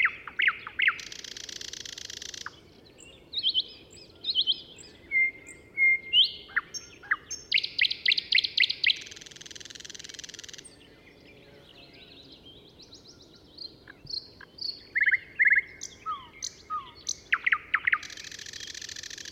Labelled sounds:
Thrush Nightingale (Luscinia luscinia)
- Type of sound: song